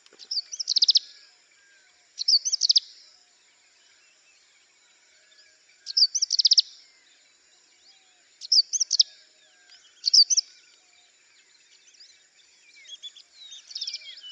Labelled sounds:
Grey-breasted Prinia (Prinia hodgsonii)
- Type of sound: song